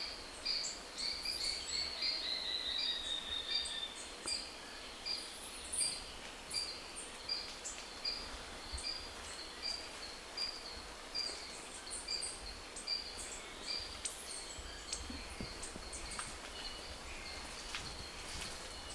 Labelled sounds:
Wedge-tailed Jery (Hartertula flavoviridis)
- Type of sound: call